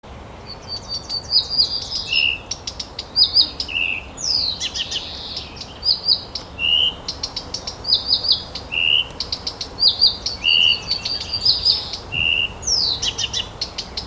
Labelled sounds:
Blyth's Reed Warbler (Acrocephalus dumetorum)
- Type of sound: song
- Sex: male
- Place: Cheboksary, gorod Cheboksary, Республика Чувашская - Чувашия, Russian Federation
- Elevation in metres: 190
- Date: 2015-06-02 08:30